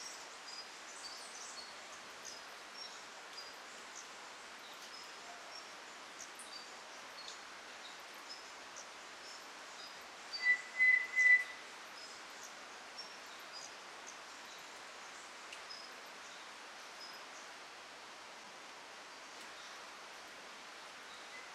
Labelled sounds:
Black Pitohui (Melanorectes nigrescens)
- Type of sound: call